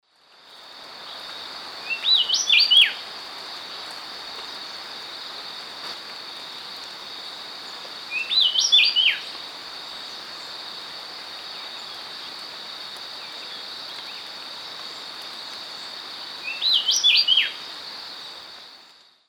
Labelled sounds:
Speckle-breasted Wren (Pheugopedius sclateri)
- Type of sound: song
- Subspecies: sclateri
- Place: Zamora-Chinchipe: Río Mayo, Ecuador
- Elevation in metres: 700